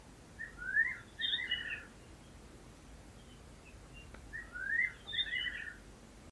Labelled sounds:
Fiery-necked Nightjar (Caprimulgus pectoralis)
- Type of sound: song
- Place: Mokuti Lodge, Oshikoto Region, Namibia
- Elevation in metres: 1100
- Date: 2022-10-26 05:30